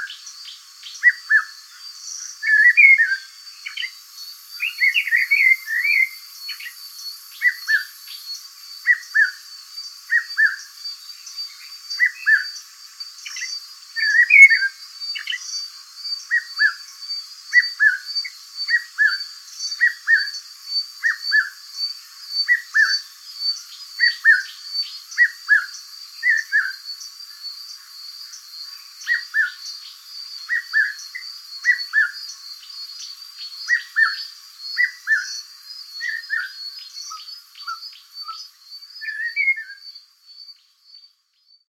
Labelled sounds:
Red-capped Robin-Chat (Cossypha natalensis)
- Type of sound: song